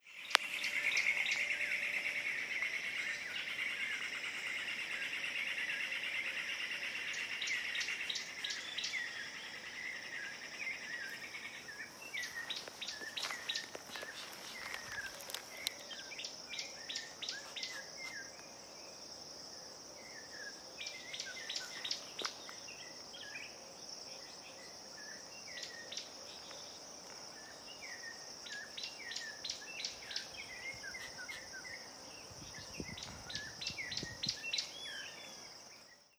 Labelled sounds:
Grey-backed Camaroptera (Camaroptera brevicaudata)
- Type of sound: call
- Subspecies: brevicaudata
- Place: University of Ghana campus, Accra, Ghana
- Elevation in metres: 80
- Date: 2021-11-23 06:30